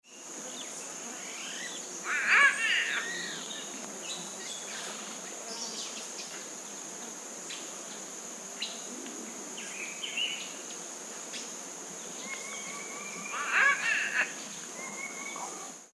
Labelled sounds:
Splendid Starling (Lamprotornis splendidus)
- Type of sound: call
- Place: Kirimia, Semuliki National Park, Bundibugyo, Western Region, Uganda
- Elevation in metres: 700
- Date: 2015-03-09 14:20